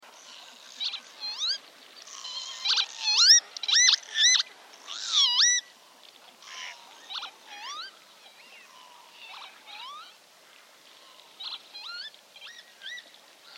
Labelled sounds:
Northern Lapwing (Vanellus vanellus)
- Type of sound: call
- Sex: male
- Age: adult
- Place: Observatorio de Revellinos, Villafáfila, Zamora, Spain
- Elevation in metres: 700
- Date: 2023-02-16 20:00
- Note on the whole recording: HPf 1000 Hz, LPF 8000 Hz